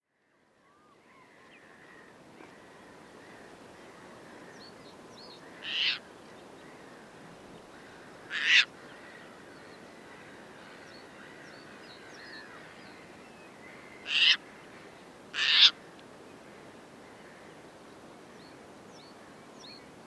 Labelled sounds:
Caspian Tern (Hydroprogne caspia)
- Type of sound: call, flight call
- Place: Laheküla, Hiiumaa vald, Hiiu County, Estonia
- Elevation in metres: 0
- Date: 2022-06-04 04:30